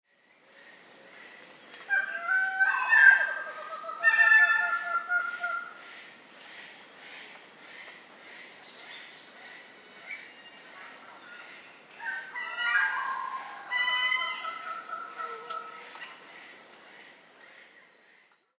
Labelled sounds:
New Guinea Scrubfowl (Megapodius decollatus)
- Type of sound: song
- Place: Iniok, East Sepik Province, Papua New Guinea
- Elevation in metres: 45
- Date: 2010-06-14 09:15